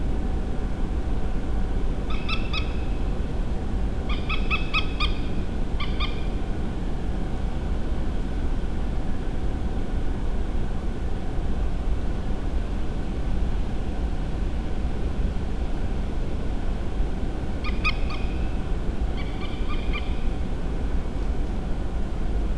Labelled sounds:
Common Moorhen (Gallinula chloropus)
- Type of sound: flight call, nocturnal flight call
- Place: Cimetière du Père Lachaise, France
- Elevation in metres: 90
- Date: 2023-05-10 01:30